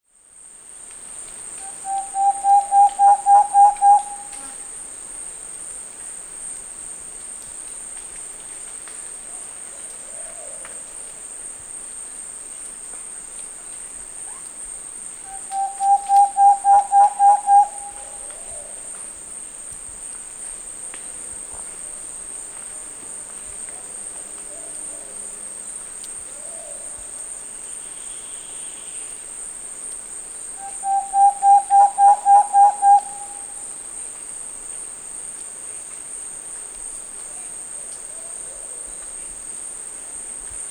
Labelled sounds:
Thrush-like Antpitta (Myrmothera campanisona)
- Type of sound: song
- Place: Canopy Walkway, Iwokrama Reserve, Guyana
- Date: 2010-11-16